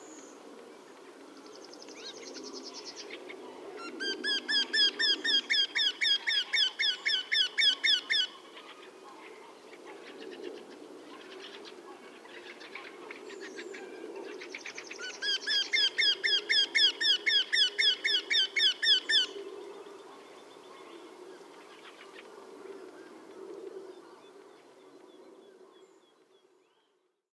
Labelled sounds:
Eurasian Wryneck (Jynx torquilla)
- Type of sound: song